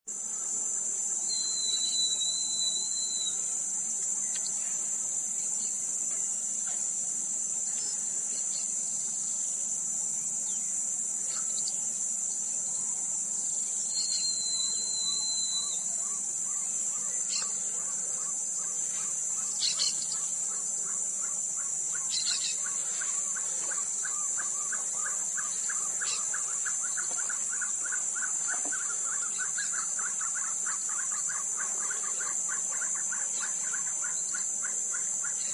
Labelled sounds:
Great Black Hawk (Buteogallus urubitinga)
- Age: juvenile
- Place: Puerto Boyacá, Boyacá, Colombia
- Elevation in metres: 140
- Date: 2020-12-16 08:30
- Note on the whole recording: Individual with immature plumage. Near a flooded area. Fina San Luis